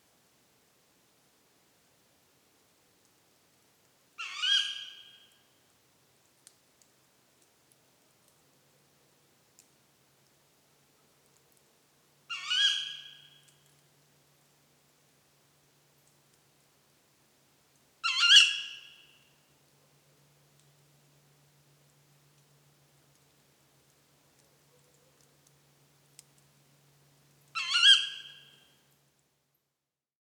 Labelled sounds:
Tawny Owl (Strix aluco)
- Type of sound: call